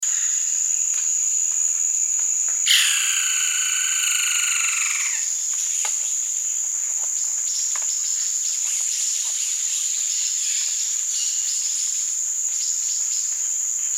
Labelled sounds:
Zimmer's Woodcreeper (Dendroplex kienerii)
- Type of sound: song
- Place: Isla Islandia, Loreto, Peru
- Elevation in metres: 80
- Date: 2013-07-31 10:30